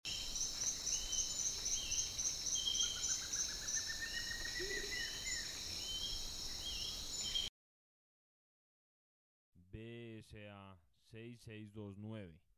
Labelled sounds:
Greyish Mourner (Rhytipterna simplex)
- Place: PNN Chiribiquete, cunaré- Amú, Colombia
- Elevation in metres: 350
- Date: 2001-01-02